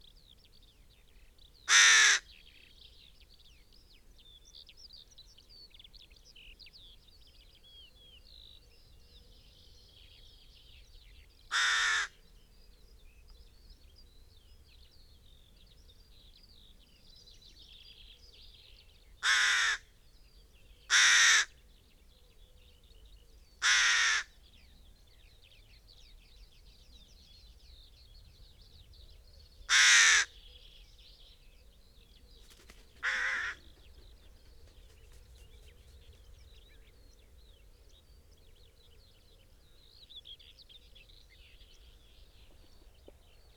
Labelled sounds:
Carrion Crow (Corvus corone)
- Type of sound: call, flight call
- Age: juvenile
- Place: Ryedale District (near Helperthorpe), North Yorkshire, England, United Kingdom
- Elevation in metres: 90
- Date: 2015-06-20 06:32
- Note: Fledgling crow call ... not filtered ... parabolic